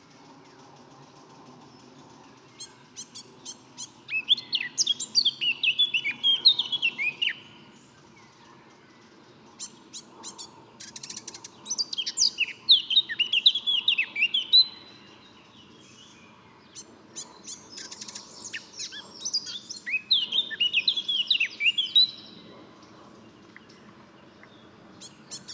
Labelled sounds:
Eurasian Blackcap (Sylvia atricapilla)
- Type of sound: song